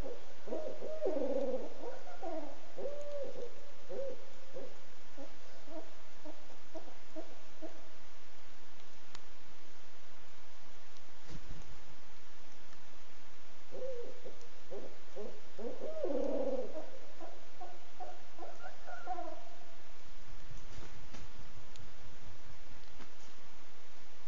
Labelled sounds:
Barred Owl (Strix varia)